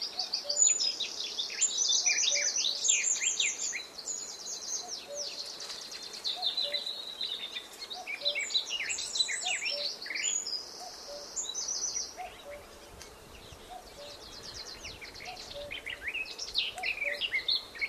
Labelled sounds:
Garden Warbler (Sylvia borin)
- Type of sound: song